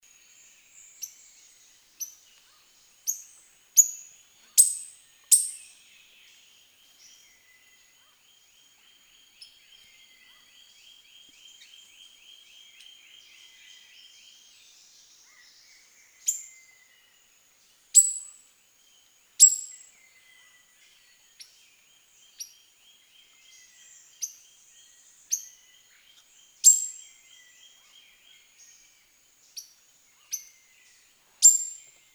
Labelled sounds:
Yellow-olive Flatbill (Tolmomyias sulphurescens)
- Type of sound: song
- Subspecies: insignis
- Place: Anavilhanas Archipelago, Amazonas, Brazil
- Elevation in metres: 16
- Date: 2001-07-01 07:38